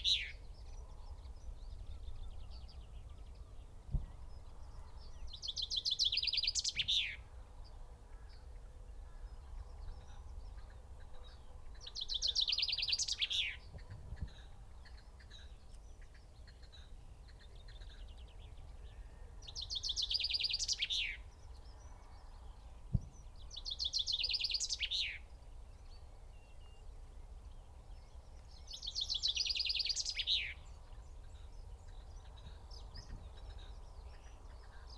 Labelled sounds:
Common Chaffinch (Fringilla coelebs)
- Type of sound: song